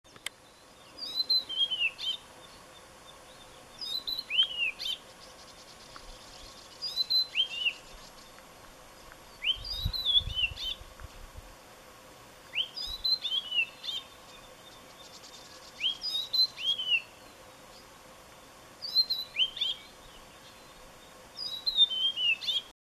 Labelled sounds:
White-browed Scrub Robin (Cercotrichas leucophrys)
- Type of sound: song
- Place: Grahamstown, Western District, Eastern Cape, South Africa
- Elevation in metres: 550
- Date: 2014-02-15 06:43